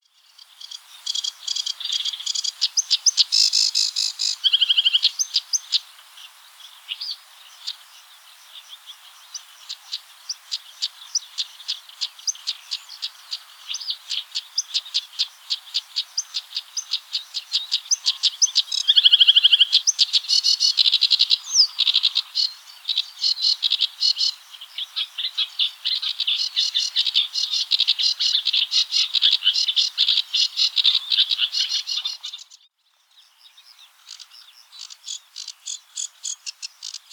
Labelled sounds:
Sedge Warbler (Acrocephalus schoenobaenus)
- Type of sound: song
- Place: Egyek, Balmazújvárosi, Hajdu-Bihar, Hungary
- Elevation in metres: 90
- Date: 2013-05-08 16:57